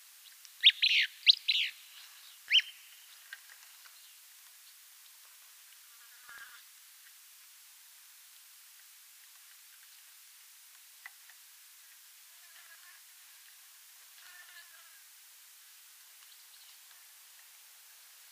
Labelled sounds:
Willow Flycatcher (Empidonax traillii)